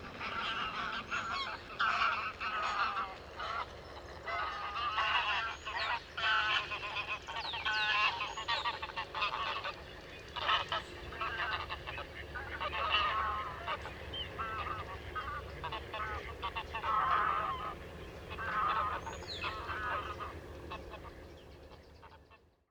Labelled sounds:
Greylag Goose (Anser anser)